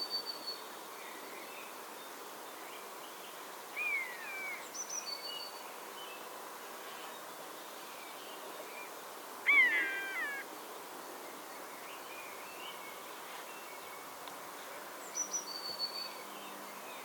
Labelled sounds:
Common Buzzard (Buteo buteo)
- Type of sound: flight call